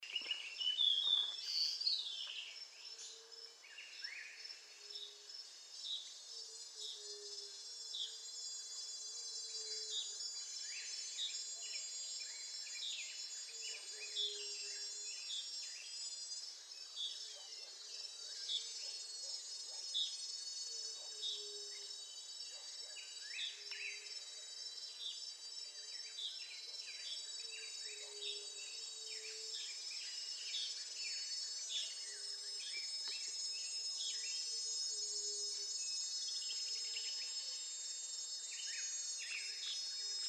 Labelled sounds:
Canyon Wren (Catherpes mexicanus)
- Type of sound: call, song
- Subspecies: meliphonus
- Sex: female, male
- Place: Arroyo La Aduana, Álamos, Sonora, Mexico
- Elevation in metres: 600
- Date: 2018-07-23 07:28
- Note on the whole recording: second of two recordings at this spot (the other is XC451448); odd song at start, then long period of calls, some in series; then call series and songs by both sexes after 2:28; three birds involved, apparently a family group; almost certainly the same birds as recorded 07:13 a.m.; messy recording with several annotations, removed for mp3 (5:29, 5:51, 7:45); singing from fig branches 4-7 m up and from the ground